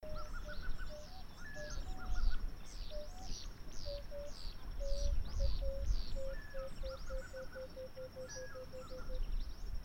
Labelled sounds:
Eastern Chanting Goshawk (Melierax poliopterus)
- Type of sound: song
- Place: Satao Elerai, Kajiado County, Kenya
- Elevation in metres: 1500
- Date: 2017-12-25 16:30